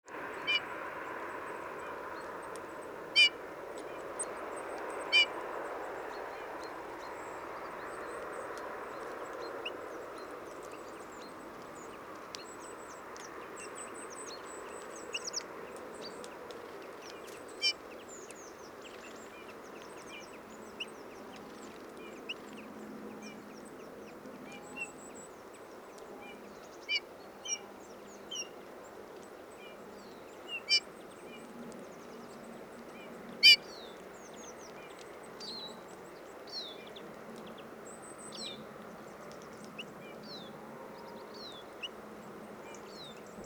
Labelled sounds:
Eurasian Bullfinch (Pyrrhula pyrrhula)
- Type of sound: call
- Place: Ottenby, Öland, Sweden
- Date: 2010-10-13 09:42
- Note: Trumpet call